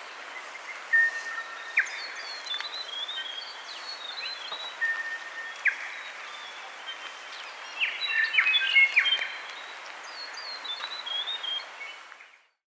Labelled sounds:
New Zealand Bellbird (Anthornis melanura)
- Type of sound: song